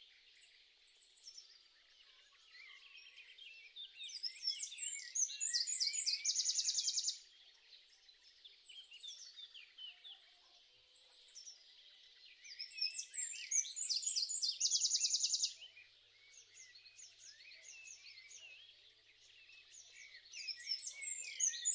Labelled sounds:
Common Blackbird (Turdus merula)